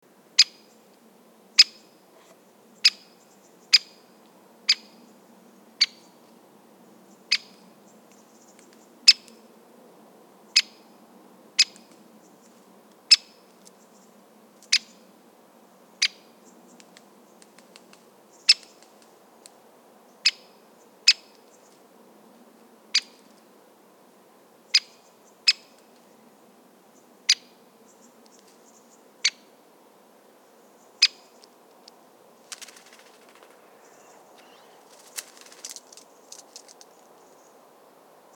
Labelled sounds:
Great Spotted Woodpecker (Dendrocopos major)
- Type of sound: call
- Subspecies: pinetorum
- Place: Forêt Domaniale de Rambouillet (near Saint-Léger-en-Yvelines), Yvelines, Île-de-France, France
- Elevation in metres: 170
- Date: 2013-09-19 11:30
- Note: Classical call perched, and then a short travel. On a pinus nigra corsicana